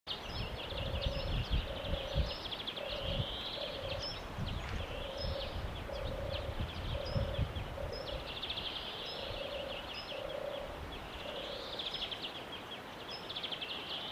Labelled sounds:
European Turtle Dove (Streptopelia turtur)
- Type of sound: song
- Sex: male
- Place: alrededores de estepa, sevilla, andalucía, Spain
- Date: 2015-06-13
- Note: Serranía escarpada con Pinus alepensis y suelo calizo con matorral propio de este terreno, y una de las particularidades del lugar es que hay un abundante sotobosque de palmito y romero